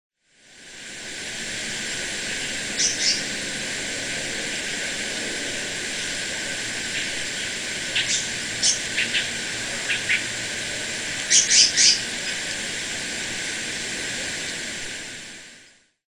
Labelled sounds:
Black-naped Monarch (Hypothymis azurea)
- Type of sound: call
- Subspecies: oberholseri
- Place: Shanshang District, Tainan City, Taiwan
- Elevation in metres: 40
- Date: 2008-12-15 08:05